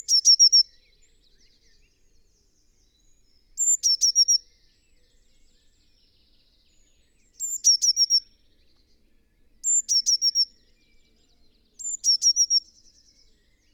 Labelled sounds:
Eurasian Blue Tit (Cyanistes caeruleus)
- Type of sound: song